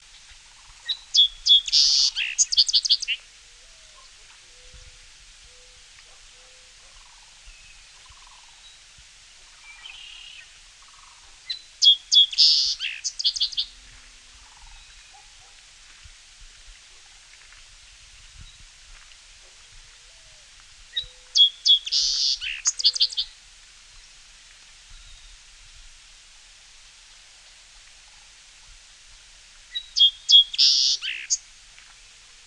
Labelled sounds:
Song Sparrow (Melospiza melodia)
- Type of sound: song
- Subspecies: fallax
- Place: Whitewater Draw NWR, AZ, United States
- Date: 2007-02-18 07:15
- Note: ID certainty 100%. (Archiv. tape 500 side A track 323 seq. A)